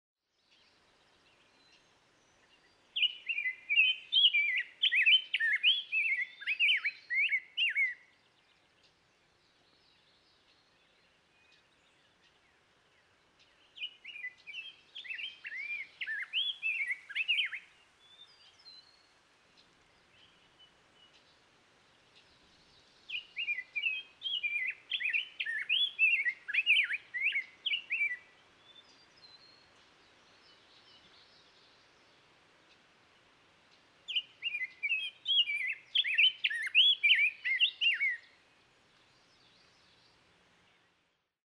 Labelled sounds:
Rose-breasted Grosbeak (Pheucticus ludovicianus)
- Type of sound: song
- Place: Wyalusing State Park, Wisconsin, United States
- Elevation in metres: 340
- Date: 2011-05-21 09:31